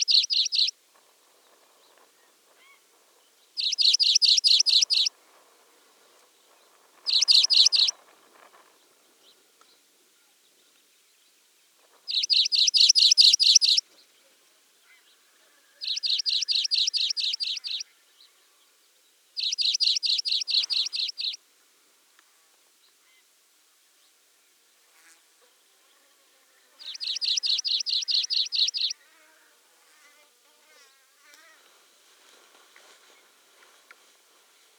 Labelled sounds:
Richard's Pipit (Anthus richardi)
- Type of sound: song